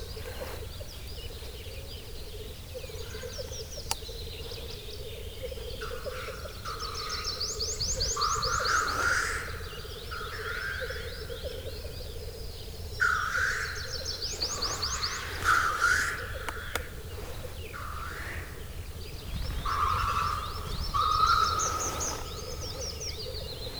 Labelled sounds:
Black Grouse (Lyrurus tetrix)
- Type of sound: song